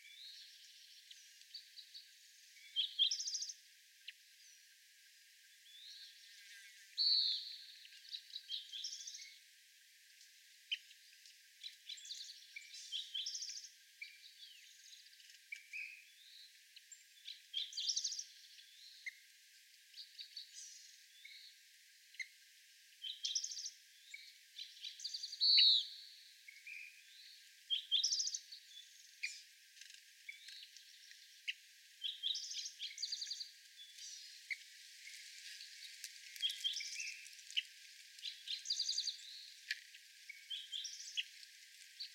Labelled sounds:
Ash-throated Flycatcher (Myiarchus cinerascens)